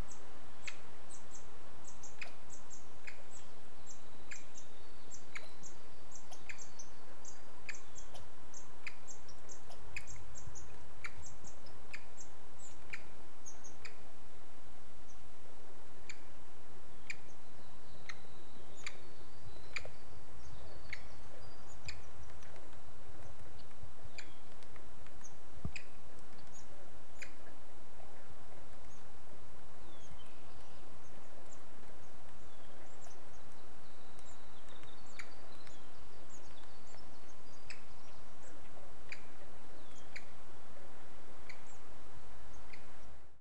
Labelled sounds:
Black-backed Woodpecker (Picoides arcticus)
- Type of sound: call